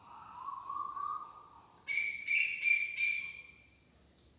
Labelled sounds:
Pacific Koel (Eudynamys orientalis)
- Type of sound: call
- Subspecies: subcyanocephalus
- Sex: female
- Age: adult
- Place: Holmes, Darwin Municipality, Northern Territory, Australia
- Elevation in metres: 10
- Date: 2021-10-29 08:45
- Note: first call may be male; second is keek call of female